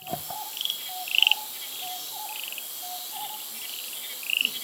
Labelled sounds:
Marbled Wood Quail (Odontophorus gujanensis)
- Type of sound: song
- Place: Cana, Darien Province, Panama
- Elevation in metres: 850
- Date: 2019-05-02 18:34